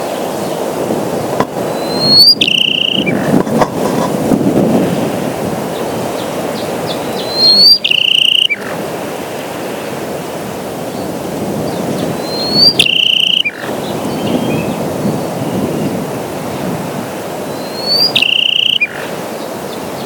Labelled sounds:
African Rock Pipit (Anthus crenatus)
- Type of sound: song
- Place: Cypherfontein, Springfontein, Free State, South Africa
- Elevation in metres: 1500
- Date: 2017-03-01 09:30
- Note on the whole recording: sample of longer recording